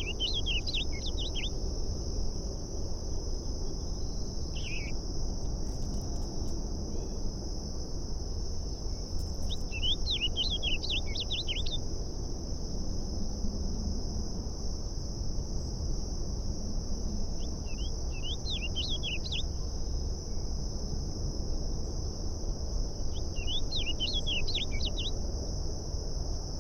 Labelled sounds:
Grey-crowned Yellowthroat (Geothlypis poliocephala)
- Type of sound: song